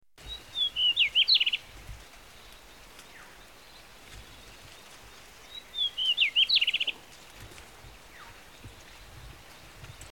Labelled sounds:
Jerdon's Bush Chat (Saxicola jerdoni)
- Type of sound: song
- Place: Dibru-Saikhowa National Park, Assam, India
- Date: 1998-01-03